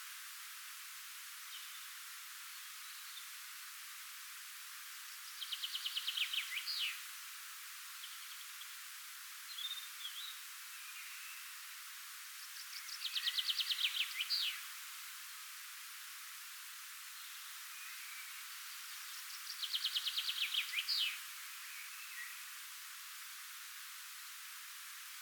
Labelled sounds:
Common Chaffinch (Fringilla coelebs)
- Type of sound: song